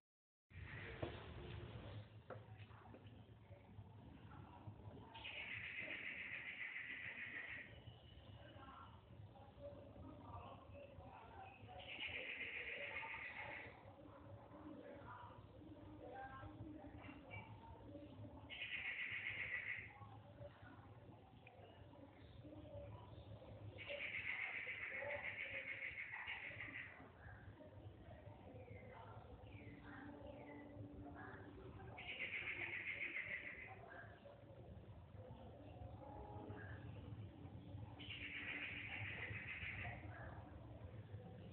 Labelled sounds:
Rufous Treepie (Dendrocitta vagabunda)
- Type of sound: call
- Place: Howrah, Howrah, West Bengal, India
- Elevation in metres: 10
- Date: 2016-01-21 16:00
- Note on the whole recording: this is an id quiz